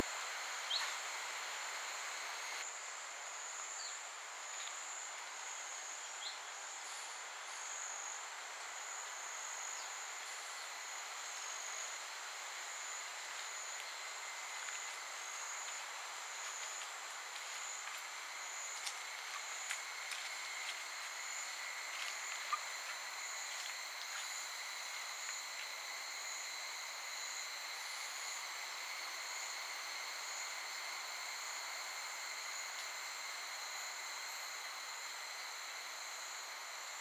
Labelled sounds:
Melanesian Whistler (Pachycephala chlorura)
- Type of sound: song
- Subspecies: chlorura
- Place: Ilvualam gardens, Vanuatu
- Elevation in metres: 55
- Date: 2020-12-17 06:03